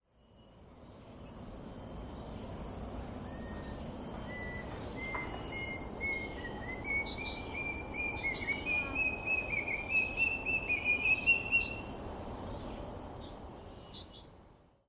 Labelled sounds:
Banded Bay Cuckoo (Cacomantis sonneratii)
- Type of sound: call
- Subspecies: sonneratii
- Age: adult
- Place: Taman Botani Shah Alam, Selangor, Malaysia
- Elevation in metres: 50
- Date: 2023-03-30 11:00